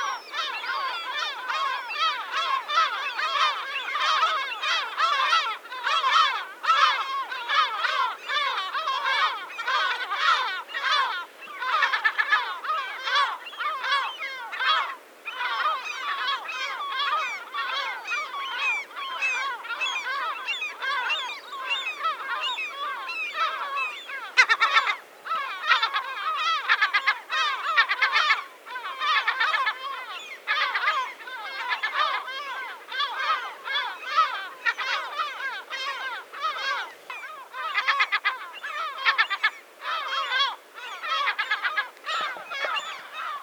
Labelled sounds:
Lesser Black-backed Gull (Larus fuscus)